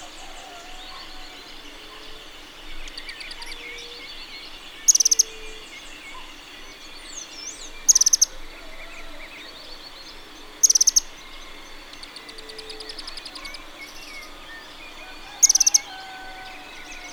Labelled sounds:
White-crested Tyrannulet (Serpophaga subcristata)
- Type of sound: canto